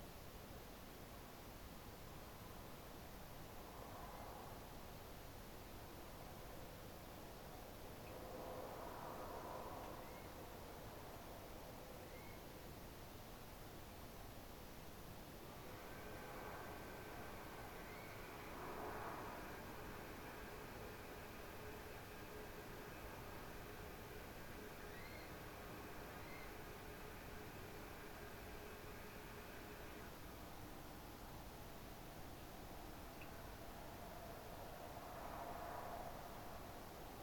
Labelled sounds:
Little Grebe (Tachybaptus ruficollis)
- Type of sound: nocturnal flight call